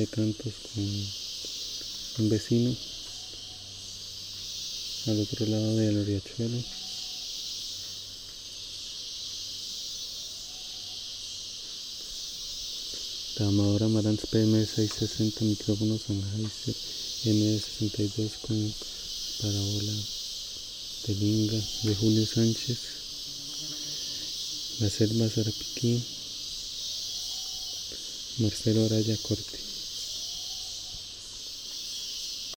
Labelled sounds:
Long-billed Hermit (Phaethornis longirostris)
- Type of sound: song